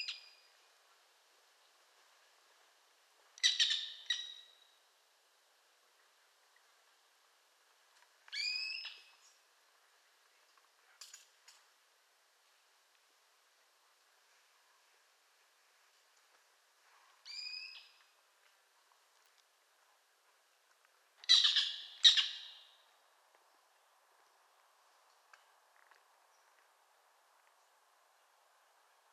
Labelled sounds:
Eared Quetzal (Euptilotis neoxenus)